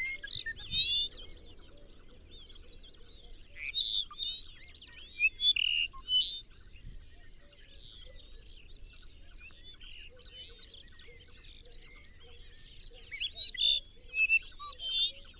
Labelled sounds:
Dupont's Lark (Chersophilus duponti)
- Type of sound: song